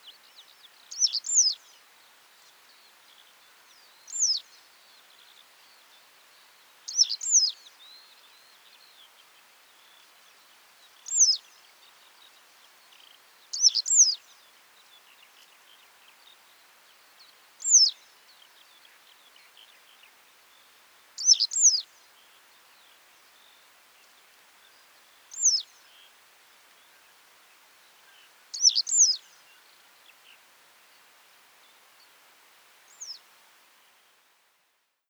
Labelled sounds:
Citrine Wagtail (Motacilla citreola)
- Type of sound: song